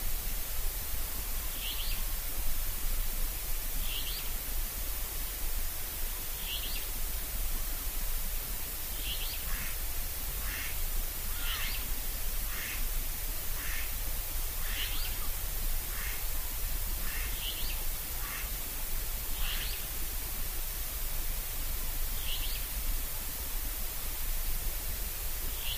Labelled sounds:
Alder Flycatcher (Empidonax alnorum)
- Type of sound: song